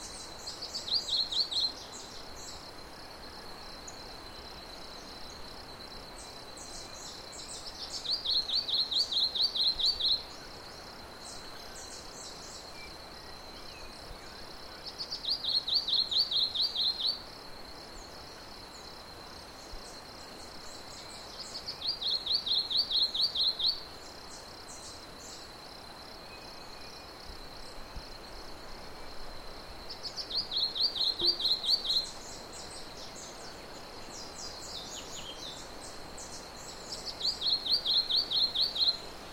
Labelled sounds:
Rufous-crowned Greenlet (Hylophilus poicilotis)
- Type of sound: song